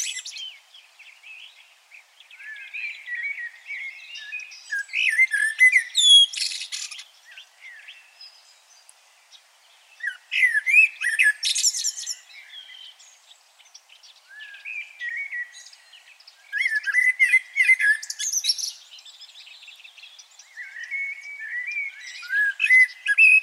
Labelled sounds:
Common Blackbird (Turdus merula)
- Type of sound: song